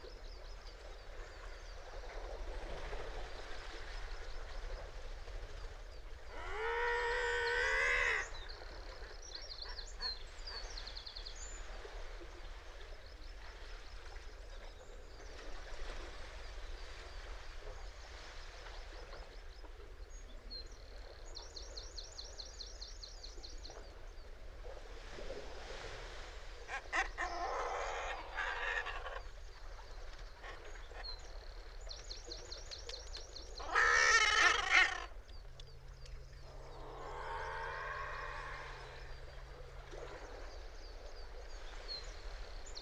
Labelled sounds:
Common Murre (Uria aalge)
- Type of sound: call
- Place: Wicklow, County Wicklow, Ireland
- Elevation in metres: 0
- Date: 2022-05-03 5:15